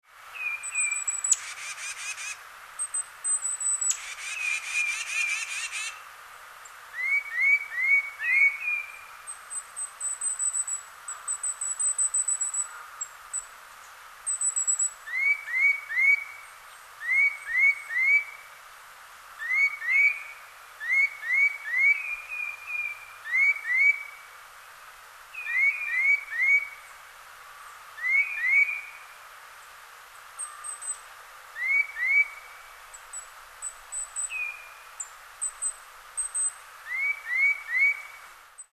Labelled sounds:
Tufted Titmouse (Baeolophus bicolor)
- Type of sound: call, song
- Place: Lower Moreland (near Huntingdon Valley), Montgomery, Pennsylvania, United States
- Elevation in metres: 40
- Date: 2013-02-16 07:30